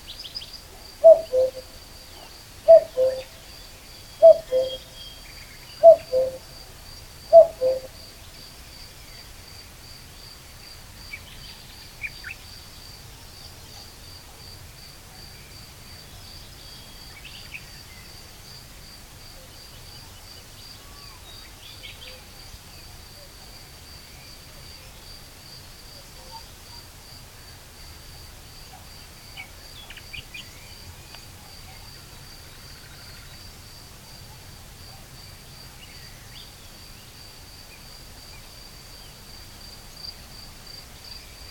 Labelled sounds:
Common Cuckoo (Cuculus canorus)
- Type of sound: song